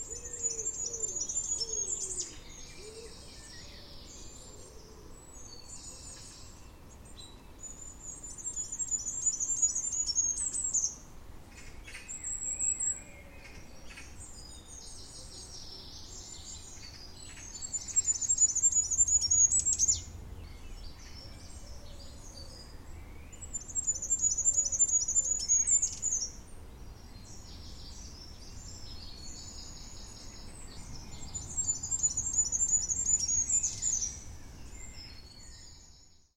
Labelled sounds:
Goldcrest (Regulus regulus)
- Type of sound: song